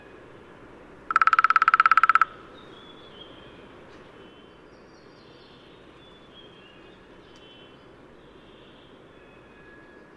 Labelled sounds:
Lesser Spotted Woodpecker (Dryobates minor)
- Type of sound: drumming
- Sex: male
- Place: Salangen, Troms, Norway
- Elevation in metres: 30
- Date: 2009-05-13 06:30